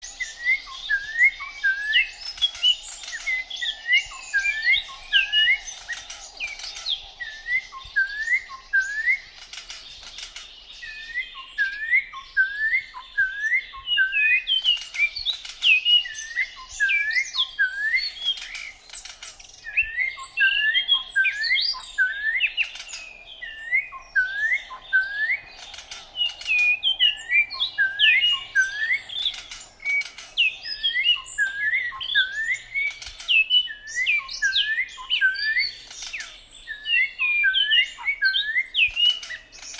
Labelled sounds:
White-browed Robin-Chat (Cossypha heuglini)
- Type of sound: song
- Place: Seldomseen, Vumba, Zimbabwe
- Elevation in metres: 1600
- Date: 2013-04-01 15:55
- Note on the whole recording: This ID of this recording has not yet been independently confirmed Sounds like a Bushshrike, Olive and Black-fronted were both seen in the same area shortly afterwards